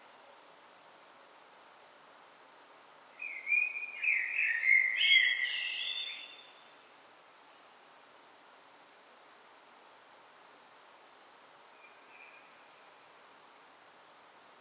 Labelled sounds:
Common Blackbird (Turdus merula)
- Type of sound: song